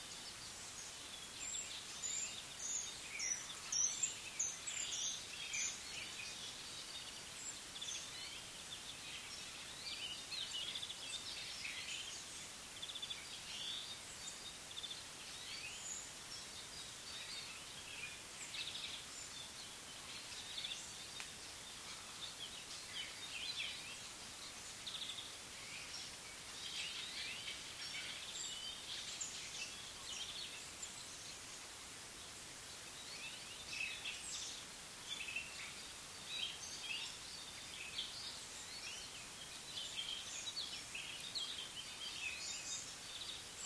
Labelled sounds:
Short-toed Treecreeper (Certhia brachydactyla)